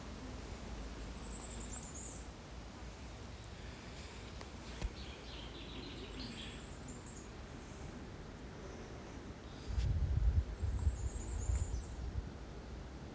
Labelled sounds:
Goldcrest (Regulus regulus)
- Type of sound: song
- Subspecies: teneriffae
- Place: Cabeza Toros (near Río), Santa Cruz de Tenerife, Canarias, Spain
- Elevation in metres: 750
- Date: 2024-03-13 11:30